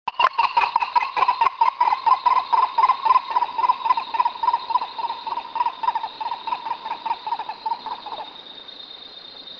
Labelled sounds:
Green Ibis (Mesembrinibis cayennensis)
- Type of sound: song
- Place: Brasília National Park, Brasília/DF., Brazil
- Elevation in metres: 1084
- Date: 2011-07-05 09:30
- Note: Milho Cozido stream. In flight